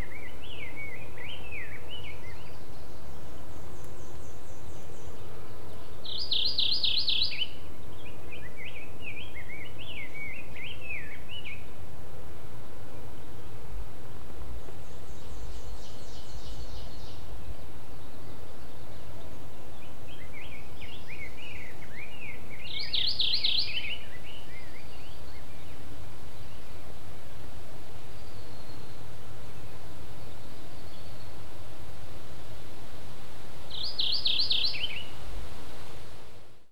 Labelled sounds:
Mourning Warbler (Geothlypis philadelphia)